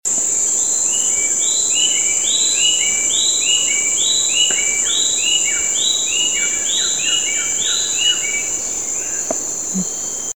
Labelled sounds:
Stripe-throated Wren (Cantorchilus leucopogon)
- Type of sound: song
- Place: Esmeraldas: Tesoro Escondido, Ecuador
- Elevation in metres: 240
- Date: 2021-02-17 09:00